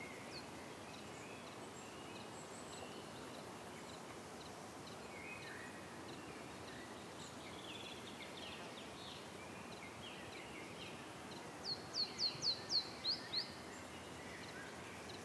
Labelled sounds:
Common Chiffchaff (Phylloscopus collybita)